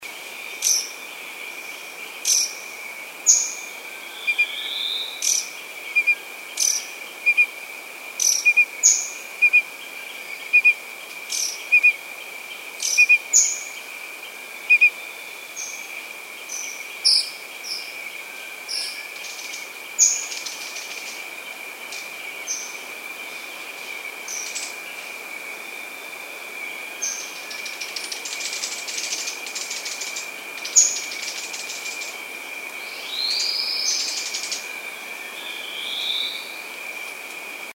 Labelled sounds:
Merida Sunangel (Heliangelus spencei)
- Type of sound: call
- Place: Pico Humboldt Trail, Parque Nacional Sierra Nevada, Mérida, Venezuela
- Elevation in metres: 2500
- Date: 2006-08-14 07:15
- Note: This race often split as Merida Sunangel. Calls (song?) while perched, then flight calls from two birds chasing each other